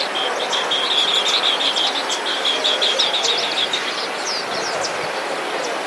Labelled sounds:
Asian Green Bee-eater (Merops orientalis)
- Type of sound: call
- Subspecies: orientalis
- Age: adult
- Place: Pune, Pune, Maharashtra, India
- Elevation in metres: 650
- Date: 2011-09-12 14:30